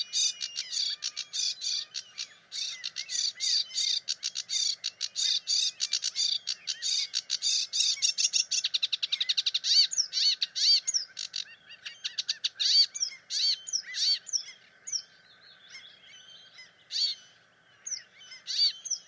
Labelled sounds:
Sedge Warbler (Acrocephalus schoenobaenus)
- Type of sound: song